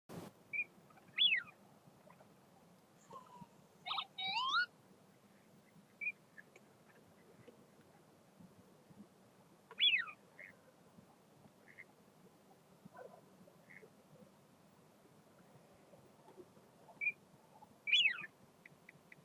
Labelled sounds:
Eurasian Wigeon (Mareca penelope)
- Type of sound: song
- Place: Oder-Spree (near Storkow (Mark)), Brandenburg, Germany
- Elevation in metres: 40
- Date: 2019-04-10 04:57